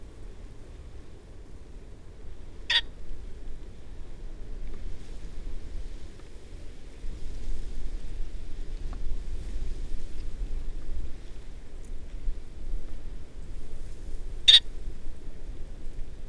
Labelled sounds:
Common Pheasant (Phasianus colchicus)
- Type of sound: call
- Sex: male
- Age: adult
- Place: Ryedale District (near West Lutton), North Yorkshire, England, United Kingdom
- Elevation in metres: 100
- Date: 2022-01-05 07:54
- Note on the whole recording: Pheasant territorial call ... not edited ... background noise